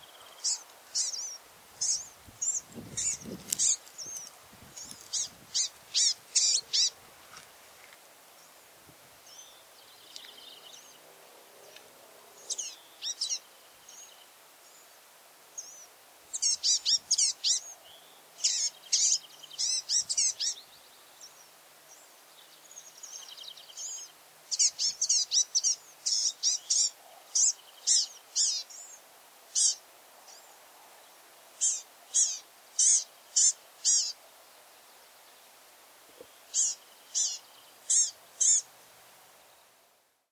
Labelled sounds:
Blue-grey Gnatcatcher (Polioptila caerulea)